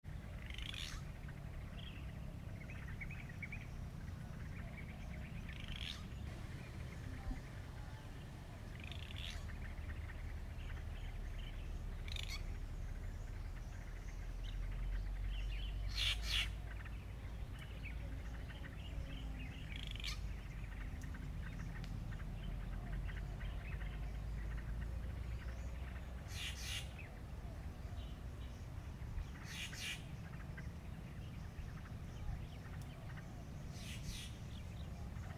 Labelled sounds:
Racket-tailed Treepie (Crypsirina temia)
- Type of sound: call
- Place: Serangan island (west), Bali, Indonesia
- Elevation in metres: 0
- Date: 2015-10-12 07:30
- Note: One interval shortened